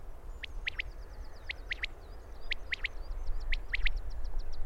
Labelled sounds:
Common Quail (Coturnix coturnix)
- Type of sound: song
- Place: Ireland, Wicklow, County Wicklow
- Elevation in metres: 5
- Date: 2019-06-01 06:30
- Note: Bird in long grass. Flushed once by other birders, but settled down and started singing again